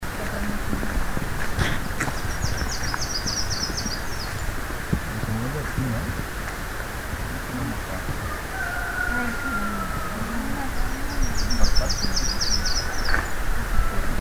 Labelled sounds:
Slate-throated Whitestart (Myioborus miniatus)
- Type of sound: song
- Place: Vereda Ricaurte, Rondón, Boyacá, Colombia
- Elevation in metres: 2100
- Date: 2017-03-31 12:39